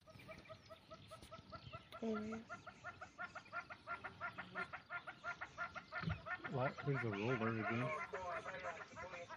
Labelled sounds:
Tanzanian Red-billed Hornbill (Tockus ruahae)
- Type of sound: song
- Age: adult
- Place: Serengeti National Park (Seronera), Mara, Tanzania
- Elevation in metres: 1500
- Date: 2023-03-01 7:44